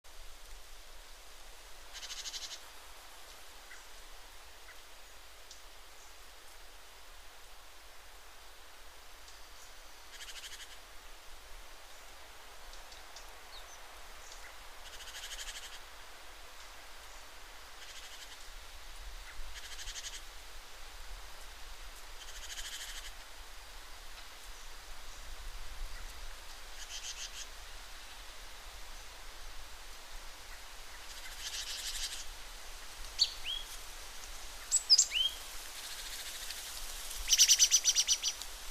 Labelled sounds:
Great Tit (Parus major)
- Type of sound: call
- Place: arroyo algarbe, hinojos, huelva, andalucía, Spain
- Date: 2016-09-20